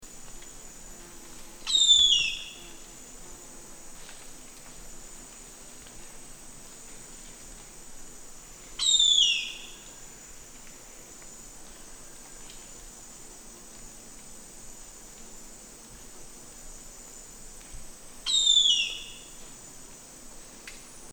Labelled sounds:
White-browed Hawk (Leucopternis kuhli)
- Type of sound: song
- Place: Colniza, Mato Grosso, Brazil
- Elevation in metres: 100
- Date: 2016-07-17 10:00